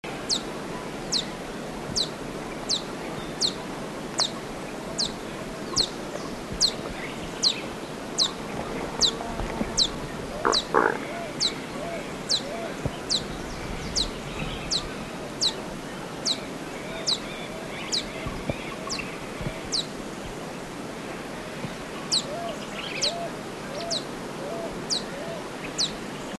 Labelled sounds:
Ruby-topaz Hummingbird (Chrysolampis mosquitus)
- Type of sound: song
- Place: Curaçá, Bahia, Brazil
- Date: 1997-01-29